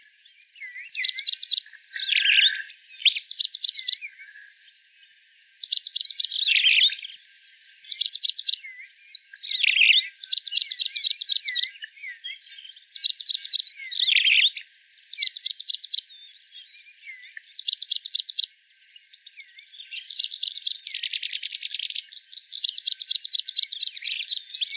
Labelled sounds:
African Pipit (Anthus cinnamomeus)
- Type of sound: flight call
- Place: Klerksdorp, Southern DC, North West, South Africa
- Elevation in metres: 1400
- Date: 2019-01-06 07:30